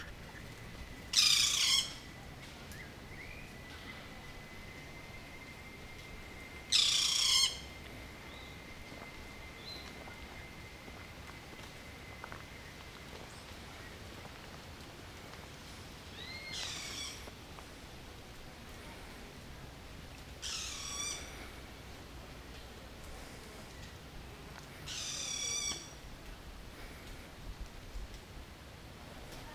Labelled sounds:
Boat-billed Flycatcher (Megarynchus pitangua)
- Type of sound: call
- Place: Reserva del Merendón, Sendero de la Coca Cola. San Pedro Sula, Cortés, Honduras
- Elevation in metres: 360
- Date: 2014-06-22 10:30